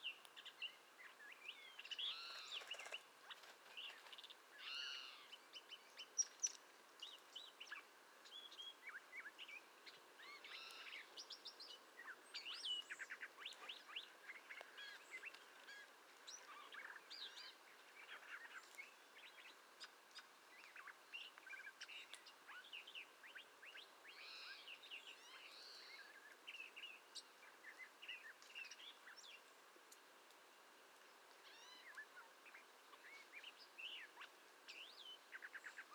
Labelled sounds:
Curve-billed Thrasher (Toxostoma curvirostre)